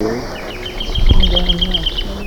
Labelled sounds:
Dusky Antbird (Cercomacroides tyrannina)
- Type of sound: song
- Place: Carara NP, Puntarenas Prov., Costa Rica
- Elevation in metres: 260
- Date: 1996-03-04